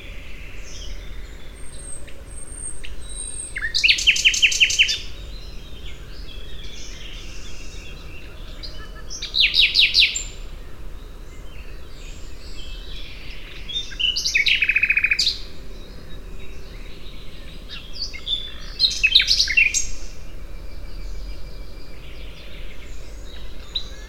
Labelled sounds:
Common Nightingale (Luscinia megarhynchos)
- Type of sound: song